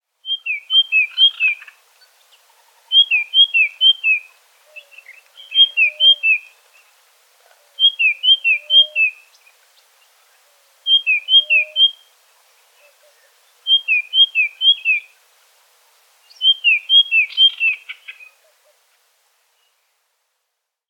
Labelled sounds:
White-browed Scrub Robin (Cercotrichas leucophrys)
- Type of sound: song
- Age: adult
- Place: City of Matlosana (near Klerksdorp), Southern DC, North West, South Africa
- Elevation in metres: 1300
- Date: 2021-04-18 16:30
- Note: Calling from thick bush at dam